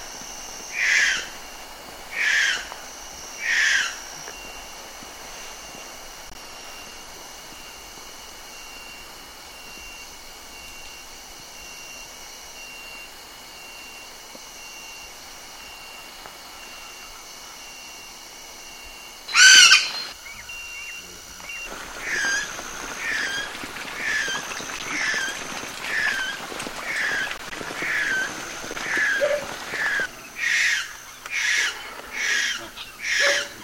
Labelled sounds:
Sulawesi Masked Owl (Tyto rosenbergii)
- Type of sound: call